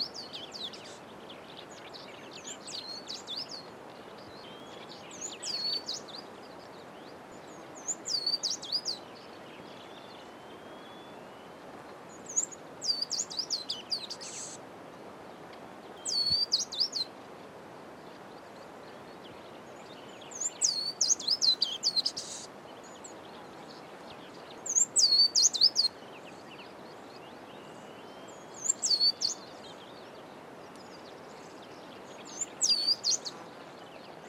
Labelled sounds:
Fairy Flycatcher (Stenostira scita)
- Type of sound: song